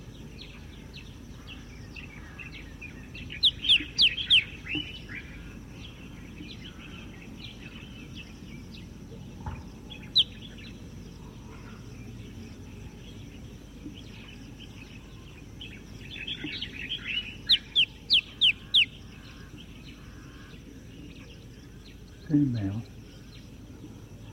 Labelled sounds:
Splendid Sunbird (Cinnyris coccinigastrus)
- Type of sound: song